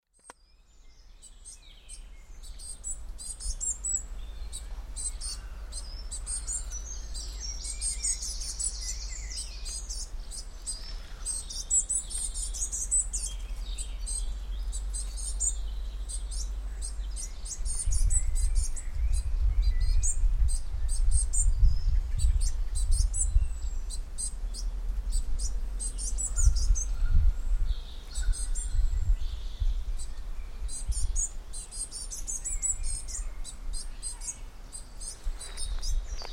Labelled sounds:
Coal Tit (Periparus ater)
- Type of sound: begging call
- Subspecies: vieirae
- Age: juvenile
- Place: Sisalde, Ames, A Coruña, Galicia, Spain
- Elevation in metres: 30
- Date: 2020-06-05 13:00